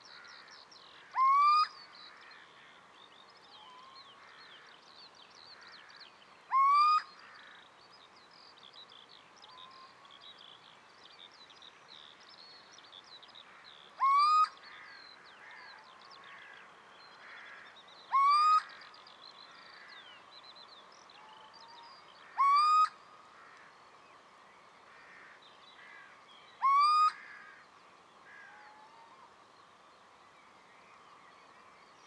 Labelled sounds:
Little Owl (Athene noctua)